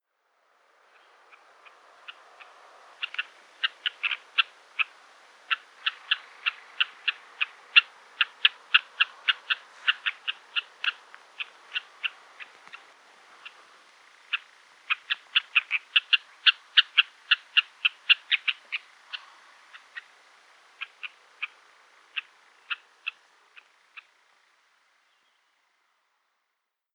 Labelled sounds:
European Nightjar (Caprimulgus europaeus)
- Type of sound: alarm call
- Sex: female
- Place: Soest, Soest, Utrecht, Netherlands
- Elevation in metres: 20
- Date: 2019-06-17 22:37
- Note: alarming female